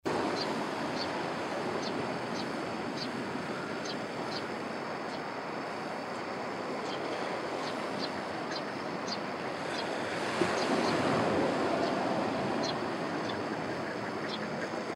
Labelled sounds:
Cobb's Wren (Troglodytes cobbi)
- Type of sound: begging call, call
- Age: juvenile
- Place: Sealion Island, Falklands, United Kingdom
- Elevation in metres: 0
- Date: 2011-12-06 12:00